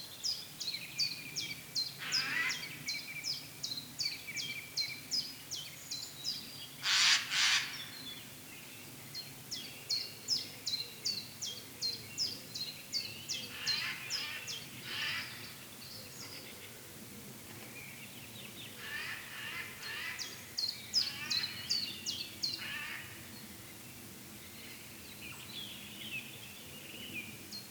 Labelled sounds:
Eurasian Jay (Garrulus glandarius)
- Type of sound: call